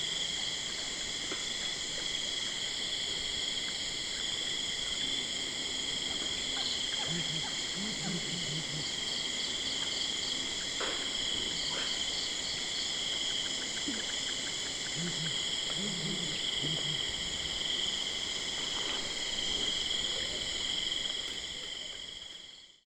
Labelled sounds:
Brown Fish Owl (Ketupa zeylonensis)
- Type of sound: song